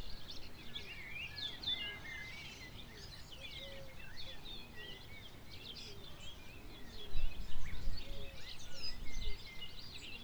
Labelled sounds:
Common Wood Pigeon (Columba palumbus)
- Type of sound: song